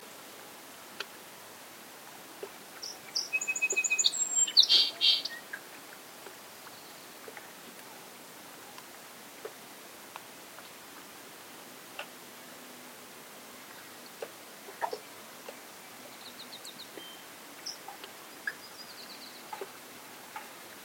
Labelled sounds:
Song Sparrow (Melospiza melodia)
- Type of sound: song
- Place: Algonquin Highlands, Haliburton County, Ontario, Canada
- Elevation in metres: 380
- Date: 2016-06-24 17:00
- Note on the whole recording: Singing from lake edge surrounded by mixed forest